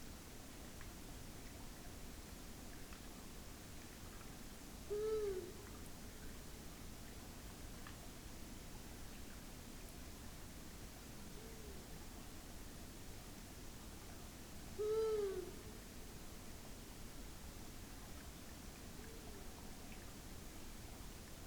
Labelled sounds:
Long-eared Owl (Asio otus)
- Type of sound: song